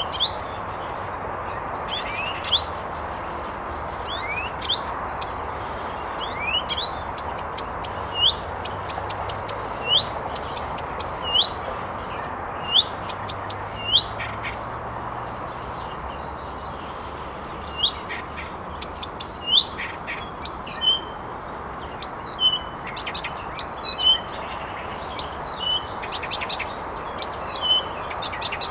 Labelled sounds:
Blyth's Reed Warbler (Acrocephalus dumetorum)
- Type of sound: song